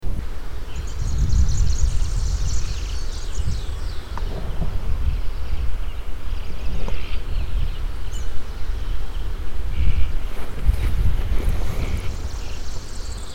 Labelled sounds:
Greater Yellow Finch (Sicalis auriventris)
- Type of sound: song
- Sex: male
- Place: Cerro La Ventana (Los Piletones), Serranía de Ventania, Pdo. Tornquist, Pcia. Bs. As., Argentina
- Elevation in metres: 550
- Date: 2015-12-02 10:00
- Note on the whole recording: Sicalis holmbergi: Ind 9 BLL484-35. Lopez-Lanus (2017) A new species of Yellow-Finch (Thraupidae: Sicalis) from